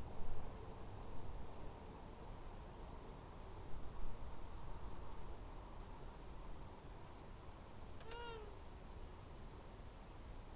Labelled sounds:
Long-eared Owl (Asio otus)
- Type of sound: song